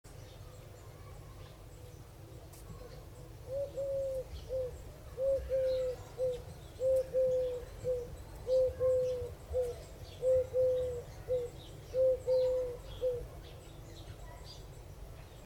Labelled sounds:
Eurasian Collared Dove (Streptopelia decaocto)
- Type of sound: song
- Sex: male
- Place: Santa María de Trassierra, Córdoba, Andalucía, Spain
- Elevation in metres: 400
- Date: 2017-08-20
- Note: Grabado en una urbanización en la sierra donde aún quedan bastantes arboles entre las casas